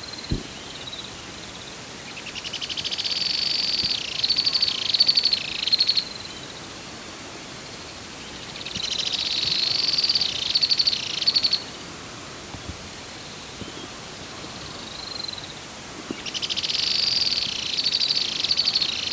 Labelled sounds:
Rusty-vented Canastero (Asthenes dorbignyi)
- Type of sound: dawnsong